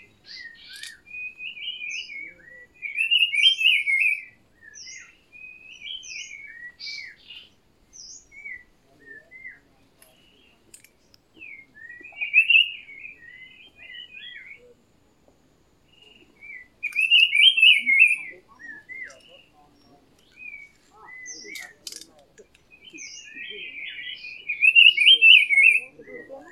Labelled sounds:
Brown-cheeked Fulvetta (Alcippe poioicephala)
- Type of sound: song